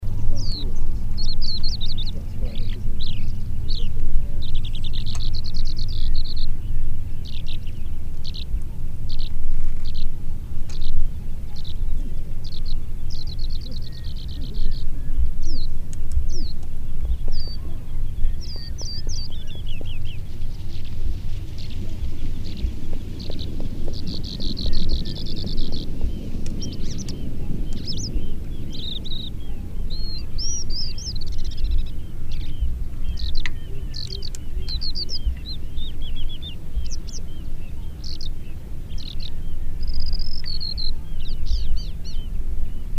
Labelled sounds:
Sand Lark (Alaudala raytal)
- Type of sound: song
- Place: Dibru-Saikhowa NP, Assam, India
- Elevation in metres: 160
- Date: 2011-04-10 06:30